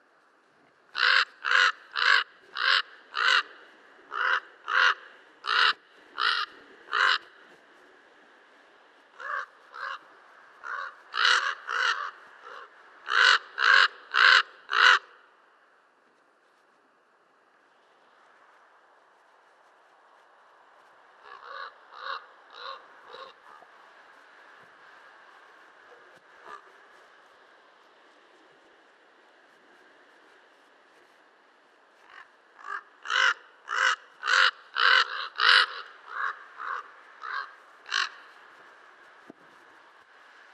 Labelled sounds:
Northern Raven (Corvus corax)